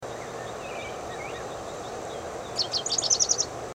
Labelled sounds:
Rufous-crowned Sparrow (Aimophila ruficeps)
- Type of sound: song
- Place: Reserva ecológica del Pedregal de San Angel, Distrito Federal, Mexico
- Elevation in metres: 2300
- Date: 2013-05-29 11:00